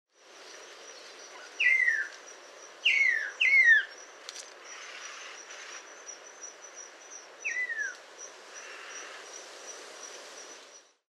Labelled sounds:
Red-winged Starling (Onychognathus morio)
- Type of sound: call
- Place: Hills south of Sinda, Eastern province, Zambia
- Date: 2017-12-07 09:00